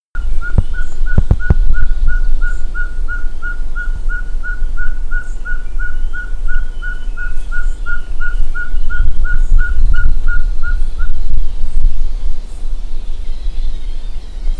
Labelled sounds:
Andean Pygmy Owl (Glaucidium jardinii)
- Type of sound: song
- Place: Manantial track, Cerro Blanco Reserve, 8km WSW Otavalo, Imbabura Province, Ecuador
- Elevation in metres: 3200
- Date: 2016-12-14 10:30